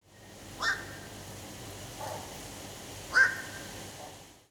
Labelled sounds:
Black-crowned Night Heron (Nycticorax nycticorax)
- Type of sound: nocturnal flight call
- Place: Cordes-sur-Ciel, Tarn, Occitanie, France
- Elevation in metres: 280
- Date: 2021-09-17 02:43
- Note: High-pass filtered (250 Hz, 6 dB). r4r + clippy em272 + 30 cm parabola